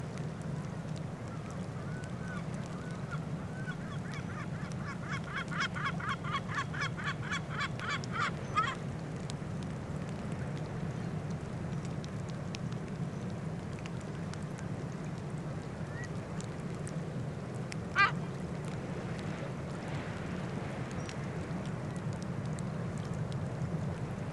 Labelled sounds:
Lesser Black-backed Gull (Larus fuscus)
- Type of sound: flight call, long call
- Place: Derrynafinnia, County Cork, Ireland
- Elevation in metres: 0
- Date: 2022-09-06 07:30